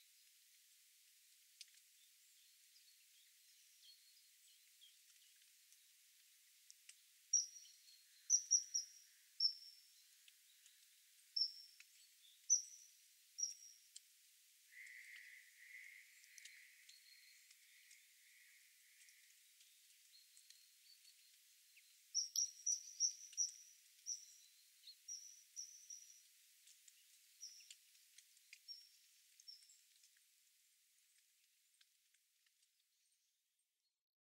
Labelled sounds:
Common Kingfisher (Alcedo atthis)
- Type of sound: call